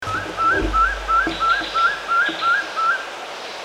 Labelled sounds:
Crowned Eagle (Stephanoaetus coronatus)
- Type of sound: call
- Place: Franklin Park, South Africa
- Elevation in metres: 900
- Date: 2018-06-25 09:00